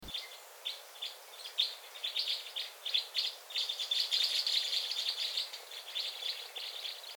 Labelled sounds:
Red Crossbill (Loxia curvirostra)
- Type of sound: Call
- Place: Shetland, United Kingdom
- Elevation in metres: 10
- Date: 2009-07-03